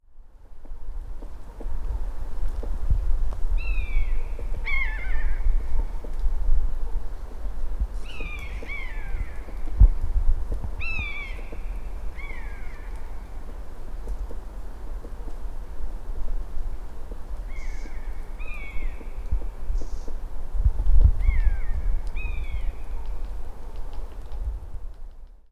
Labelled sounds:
Common Buzzard (Buteo buteo)
- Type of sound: flight call
- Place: Tychy, Tychy, śląskie, Poland
- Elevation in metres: 260
- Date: 2019-01-12 10:30